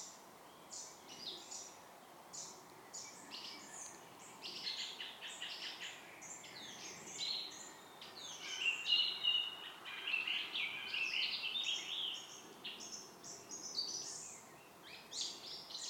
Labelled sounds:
Song Thrush (Turdus philomelos)
- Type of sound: song